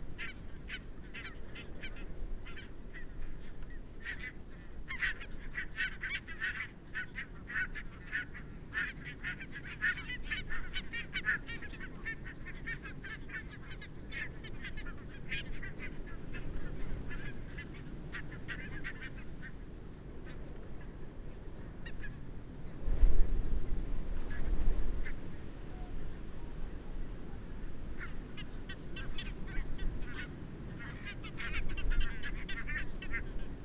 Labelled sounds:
Barnacle Goose (Branta leucopsis)